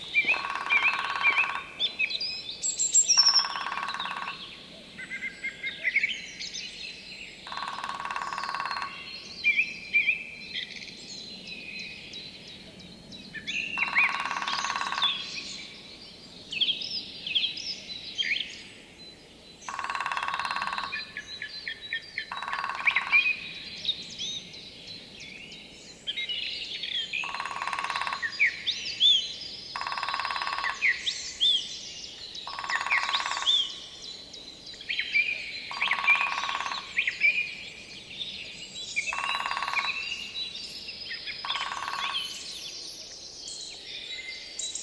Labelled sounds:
Lesser Spotted Woodpecker (Dryobates minor)
- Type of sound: drumming
- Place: Trögden, Uppsala län, Sweden
- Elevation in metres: 10
- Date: 2019-04-19 09:11
- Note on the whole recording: I'm aware that this is Dryobates minor and when the mystery has been solved, it will be denoted as such. The mystery is, what species is the woodpecker in the background responding 01:11-03:45?